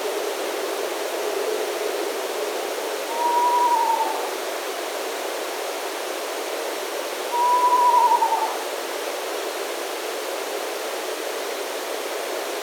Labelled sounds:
Eastern Screech Owl (Megascops asio)
- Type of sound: song